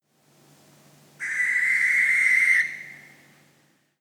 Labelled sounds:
Western Barn Owl (Tyto alba)
- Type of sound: call
- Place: Cordes-sur-Ciel, Tarn, Occitanie, France
- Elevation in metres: 280
- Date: 2020-11-18 21:40
- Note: High-pass filtered (500Hz, 6dB). d100 + 2x clippy em172